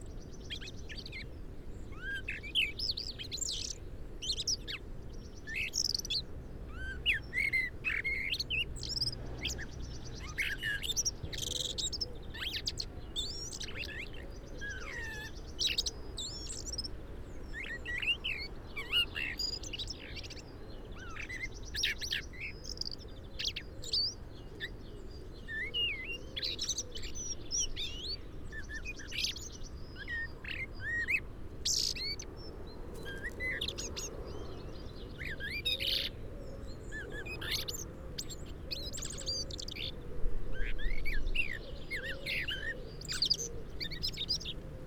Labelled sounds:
Common Blackbird (Turdus merula)
- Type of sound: song